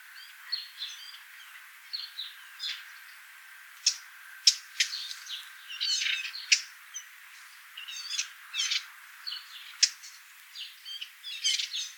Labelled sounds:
Eurasian Blackcap (Sylvia atricapilla)